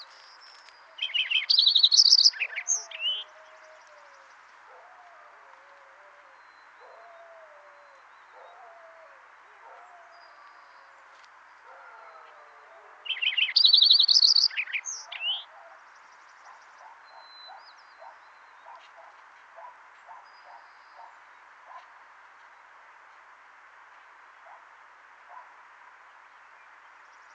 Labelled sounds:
Lincoln's Sparrow (Melospiza lincolnii)
- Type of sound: song